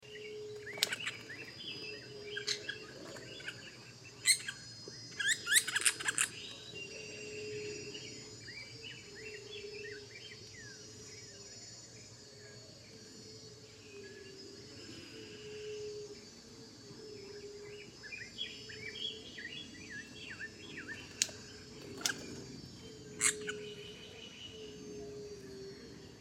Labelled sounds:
Nutting's Flycatcher (Myiarchus nuttingi)
- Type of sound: call
- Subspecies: inquietus
- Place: Arroyo La Aduana, Álamos, Sonora, Mexico
- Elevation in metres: 600
- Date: 2019-07-23 07:30
- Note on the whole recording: intense interaction between a couple of birds, with sounds like bill snaps